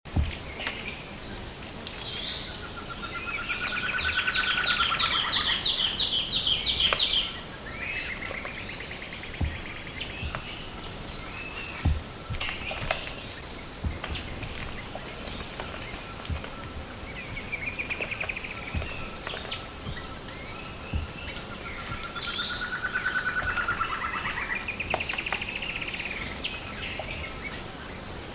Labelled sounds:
Amazonian Antshrike (Thamnophilus amazonicus)
- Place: PNN Chiribiquete, cunaré- Amú, Colombia
- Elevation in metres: 350
- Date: 2001-01-02